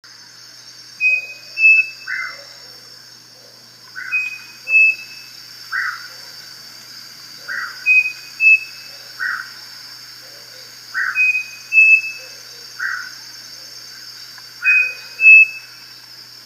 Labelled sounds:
Striped Cuckoo (Tapera naevia)
- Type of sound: call
- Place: Fundação Paulo de Tarso - Nerópolis, Goiás, Brazil
- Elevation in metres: 850
- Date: 2017-11-05 05:00
- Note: It was still night, the bird wasn't seen. In dry forest ("Floresta decidual") of Fazenda Fundação Paulo de Tarso